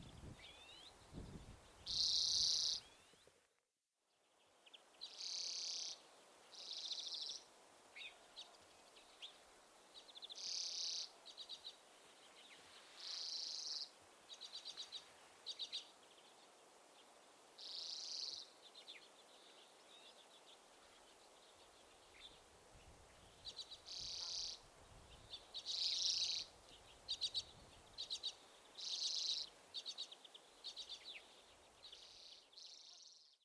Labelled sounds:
Arctic Redpoll (Acanthis hornemanni)